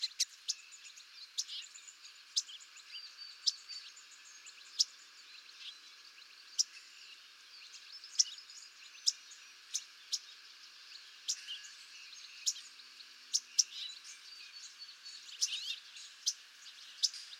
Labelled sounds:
Audubon's Warbler (Setophaga auduboni)
- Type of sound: call
- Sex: female
- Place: Iztapalapa (near Ciudad de México), Ciudad de México, Mexico
- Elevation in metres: 2200
- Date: 2021-10-25 09:00